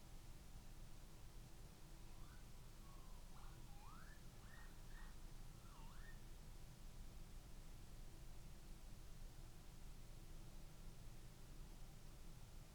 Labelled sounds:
Tawny Owl (Strix aluco)